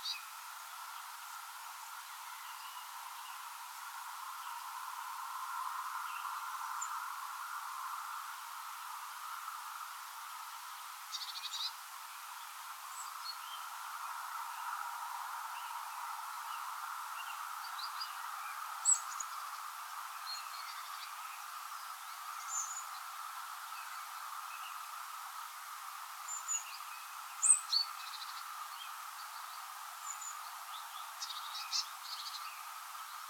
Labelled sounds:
Eurasian Blue Tit (Cyanistes caeruleus)